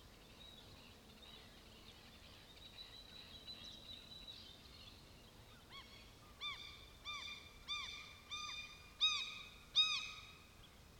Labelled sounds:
Common Gull (Larus canus)